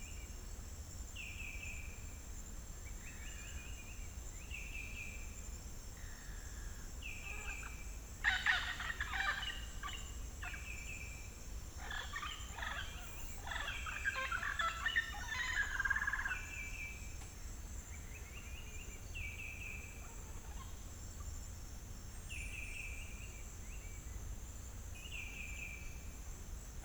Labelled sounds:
Southern Mealy Amazon (Amazona farinosa)
- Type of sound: song